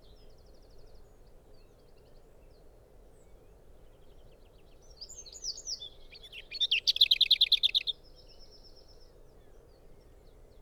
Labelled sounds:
Lesser Whitethroat (Curruca curruca)